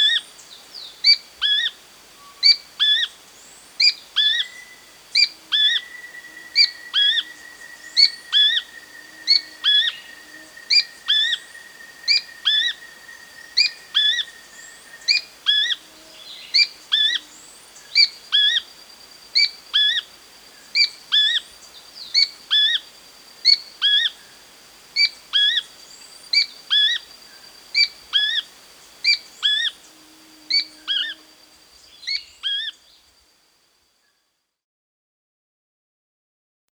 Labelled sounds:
Stripe-breasted Spinetail (Synallaxis cinnamomea)
- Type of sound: song